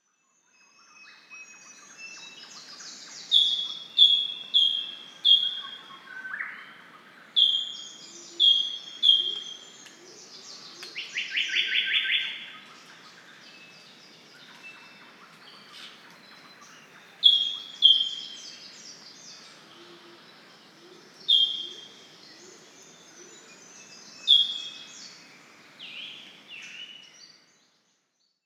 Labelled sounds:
White-throated Treecreeper (Cormobates leucophaea)
- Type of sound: call
- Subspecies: minor
- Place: Mt Lewis, Atherton Tableland, Qld, Australia
- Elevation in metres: 1000
- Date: 2017-01-19 08:30